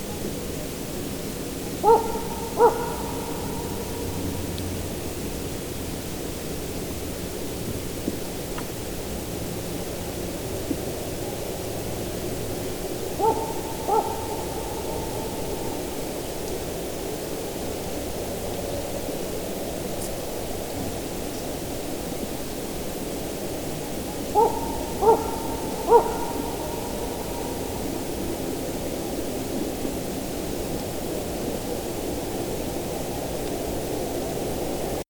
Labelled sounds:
Ural Owl (Strix uralensis)
- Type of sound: call